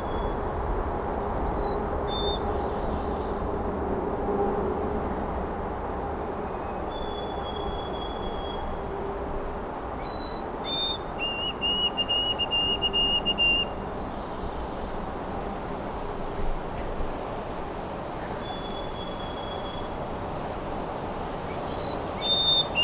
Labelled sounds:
White-throated Sparrow (Zonotrichia albicollis)
- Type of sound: song